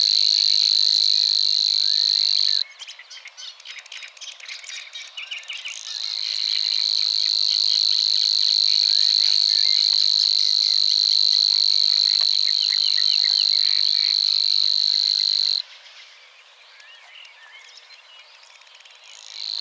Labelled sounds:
Savi's Warbler (Locustella luscinioides)
- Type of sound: song